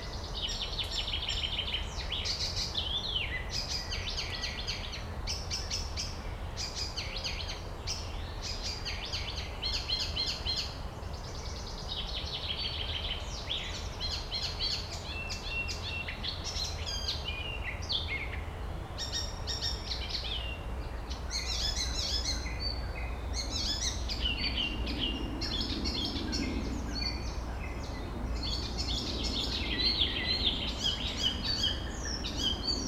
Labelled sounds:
Icterine Warbler (Hippolais icterina)